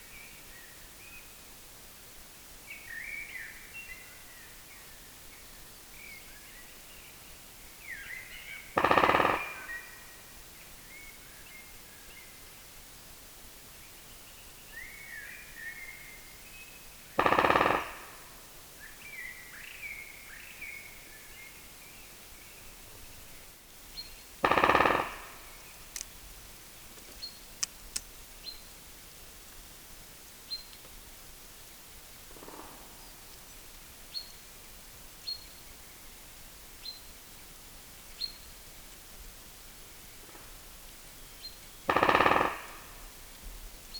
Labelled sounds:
Great Spotted Woodpecker (Dendrocopos major)
- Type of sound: drumming